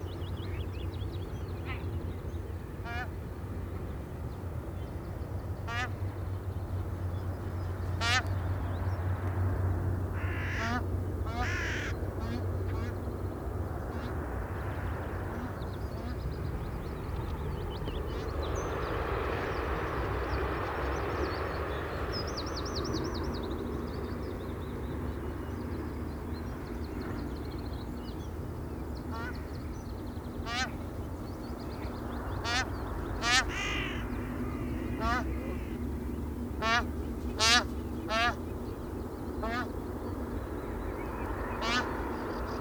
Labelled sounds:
Bar-headed Goose (Anser indicus)